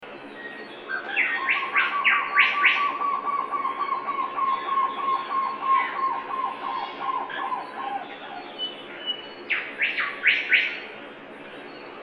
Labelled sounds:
Moustached Kingfisher (Actenoides bougainvillei)
- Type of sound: song
- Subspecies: excelsus
- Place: Chupukama Ridge Guadalcanal 1470m, Solomon Islands
- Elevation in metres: 1470
- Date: 2015-09-13 06:19
- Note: Same area as recording of XC283789 but not necessarily the same bird since there were at least three kingfishers in this area. [Thanks to AMNH for allowing me to join their CEPF-funded expedition]